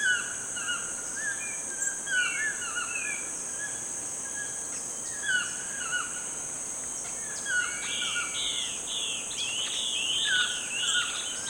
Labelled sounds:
Yellow-throated Toucan (Ramphastos ambiguus)
- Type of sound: song